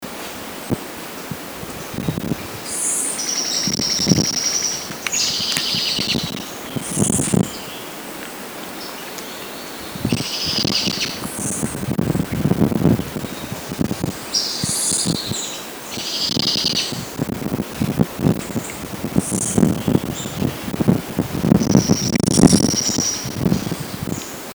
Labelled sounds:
Sharp-billed Treehunter (Heliobletus contaminatus)
- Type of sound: song
- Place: Serra do Brigadeiro State Park, Araponga, Minas Gerais, Brazil
- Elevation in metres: 1385
- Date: 2012-07-20 07:19